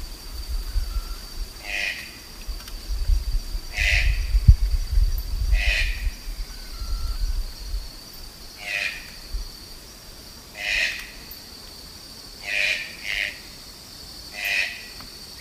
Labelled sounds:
Green-billed Toucan (Ramphastos dicolorus)